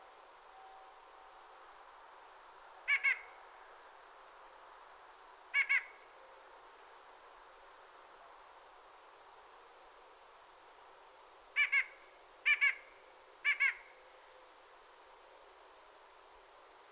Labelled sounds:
White-breasted Nuthatch (Sitta carolinensis)
- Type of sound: call